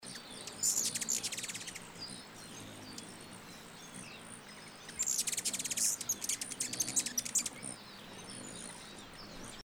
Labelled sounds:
Rufous Hummingbird (Selasphorus rufus)
- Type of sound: call
- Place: Portal, Arizona, United States
- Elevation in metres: 1400
- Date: 2011-07-20 09:52
- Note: interaction calls (interaction with a Black-chinned) near a feeder